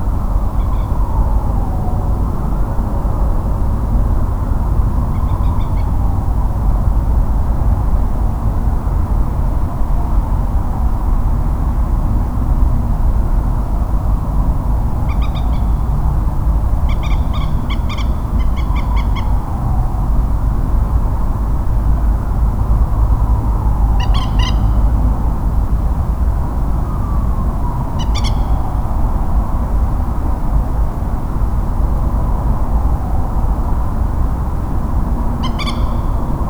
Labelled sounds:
Common Moorhen (Gallinula chloropus)
- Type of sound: call, flight call, nocturnal flight call
- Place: Dziki Park Angielski na Gocławiu (near Warszawa), Warszawa, Mazowieckie, Poland
- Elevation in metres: 80
- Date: 2024-03-15 00:30